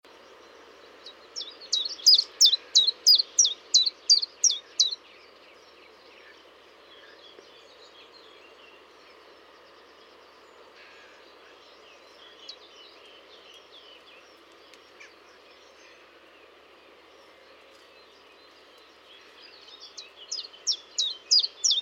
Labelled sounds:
Common Chiffchaff (Phylloscopus collybita)
- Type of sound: song
- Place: Geel, Antwerpen, Vlaanderen, Belgium
- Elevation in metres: 10
- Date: 2020-05-07 08:50